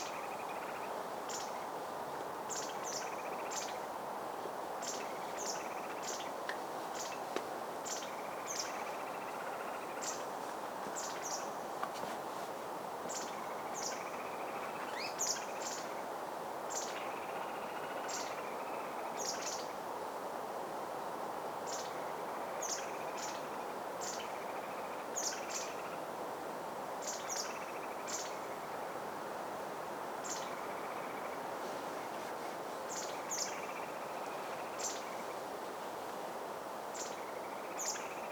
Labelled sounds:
White-whiskered Laughingthrush (Trochalopteron morrisonianum)
- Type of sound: call